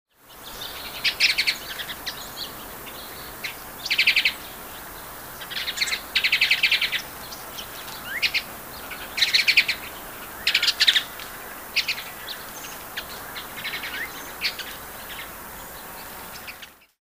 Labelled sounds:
Western Bluebird (Sialia mexicana)
- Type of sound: call
- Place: Percha Dam, Caballo Lake State Park, Sierra Co., New Mexico, United States
- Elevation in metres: 1300
- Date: 2016-12-24 09:35
- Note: dozen